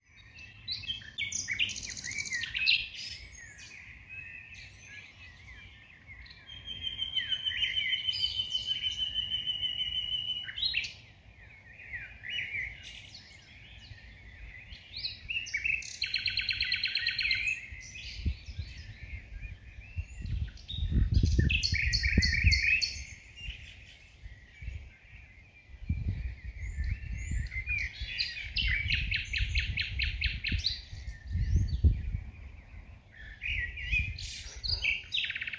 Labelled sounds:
Common Nightingale (Luscinia megarhynchos)
- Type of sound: song
- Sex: male
- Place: Stiglötsgatan (near Linköping), Linköping Municipality, Östergötlands län, Sweden
- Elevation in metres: 40
- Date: 2022-05-21 03:30